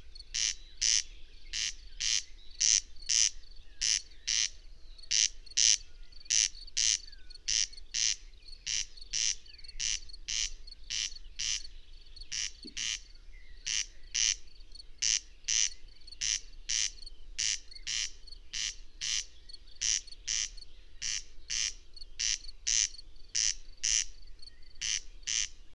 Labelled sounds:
Corn Crake (Crex crex)
- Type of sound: song